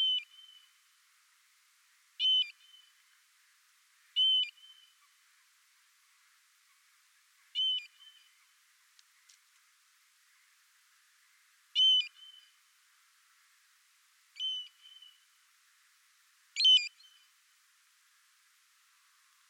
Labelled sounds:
European Golden Plover (Pluvialis apricaria)
- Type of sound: call